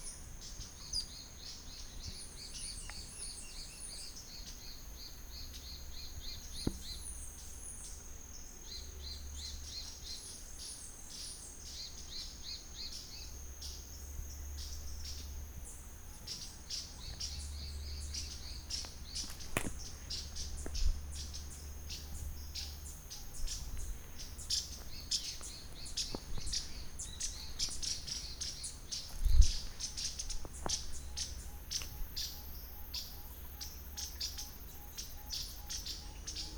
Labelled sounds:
Dusky-faced Tanager (Mitrospingus cassinii)
- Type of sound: call